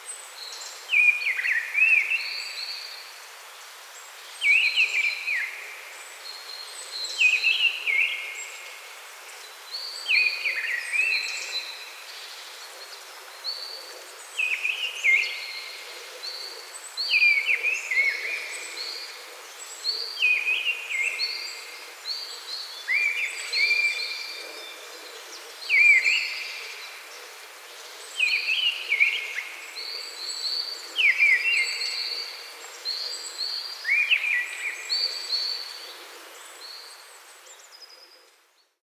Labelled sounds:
Mistle Thrush (Turdus viscivorus)
- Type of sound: song